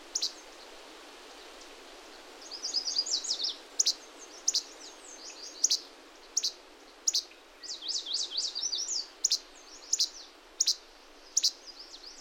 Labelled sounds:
American Yellow Warbler (Setophaga aestiva)